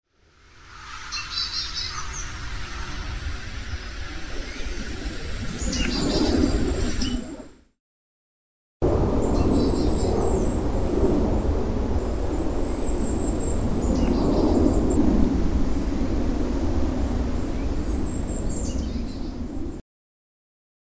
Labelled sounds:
Willow Tit (Poecile montanus)
- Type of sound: alarm call, call
- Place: Kyšice, Kladno District, Central Bohemian Region, Czech Republic
- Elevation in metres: 460
- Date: 2016-10-28 13:00
- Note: Edited recording at the begining, unedited follows right after